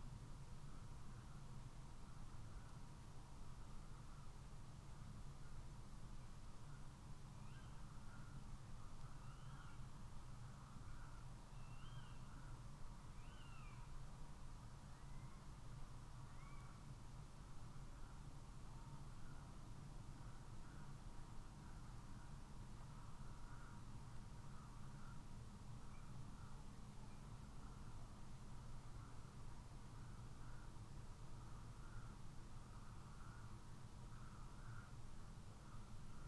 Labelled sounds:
Tawny Owl (Strix aluco)
- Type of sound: call